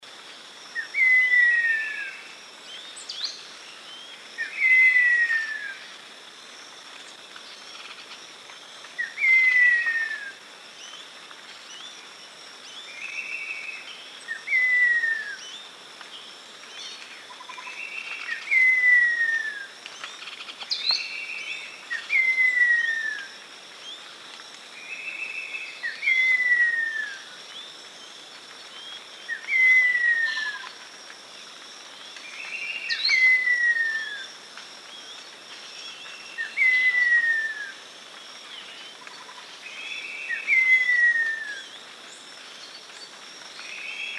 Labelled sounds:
Cinnamon Attila (Attila cinnamomeus)
- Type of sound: call
- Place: Igarapé São José, Parque Nacional da Amazônia, Itaituba, Pará, Brazil
- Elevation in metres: 45
- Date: 2012-08-05 7:05
- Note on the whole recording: DCB 661-2